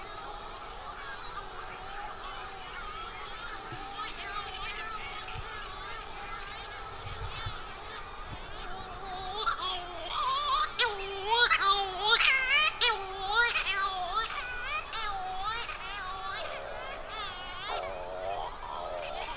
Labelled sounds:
Scopoli's Shearwater (Calonectris diomedea)
- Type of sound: song